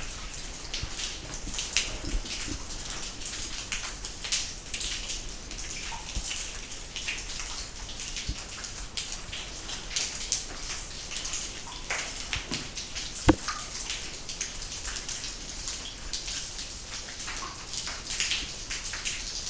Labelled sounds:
White-rumped Swiftlet (Aerodramus spodiopygius)
- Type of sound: echolocation clicks